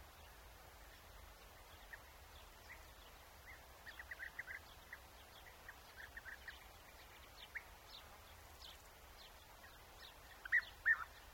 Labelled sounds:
European Bee-eater (Merops apiaster)